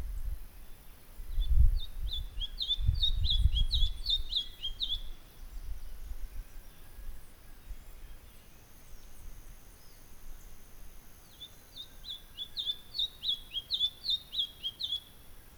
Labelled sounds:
Olive-crowned Yellowthroat (Geothlypis semiflava)
- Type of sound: song